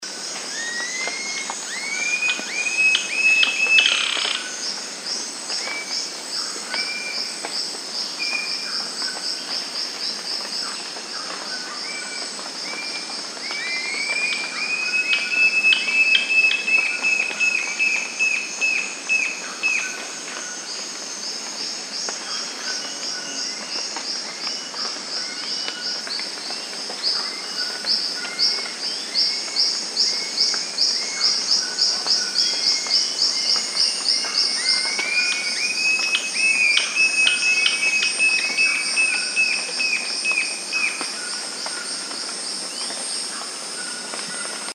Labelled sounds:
Yellow-billed Jacamar (Galbula albirostris)
- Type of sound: song
- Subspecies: chalcocephala
- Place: Shiripuno Amazon Lodge, Huaorani reserve, border of Orellana and Pastaza, Ecuador
- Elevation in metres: 220
- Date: 2008-02-15 09:36
- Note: Intervals shortened. I assume that is another one in the background giving a different vocalization